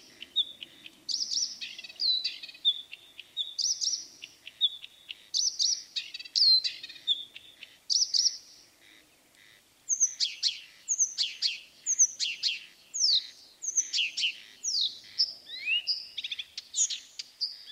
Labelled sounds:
Blyth's Reed Warbler (Acrocephalus dumetorum)
- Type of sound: song